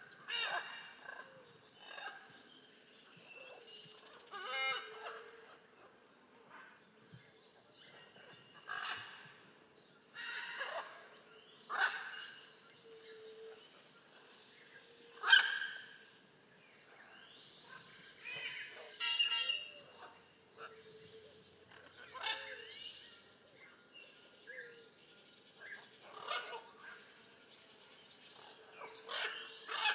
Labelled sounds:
Military Macaw (Ara militaris)
- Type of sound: call